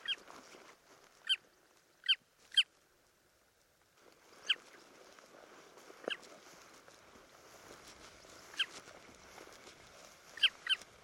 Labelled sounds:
Long-tailed Jaeger (Stercorarius longicaudus)
- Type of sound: call
- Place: Dividal, Målselv, Troms, Norway
- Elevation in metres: 420
- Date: 2014-06-22 08:00
- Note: Devdis